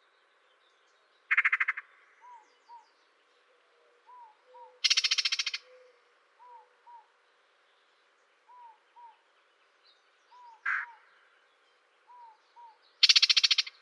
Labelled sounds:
Yellow-breasted Chat (Icteria virens)
- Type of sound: song